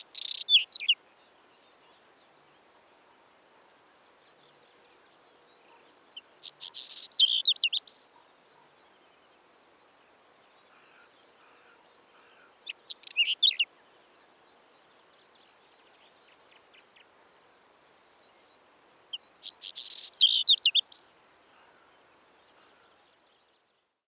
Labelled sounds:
Whinchat (Saxicola rubetra)
- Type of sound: song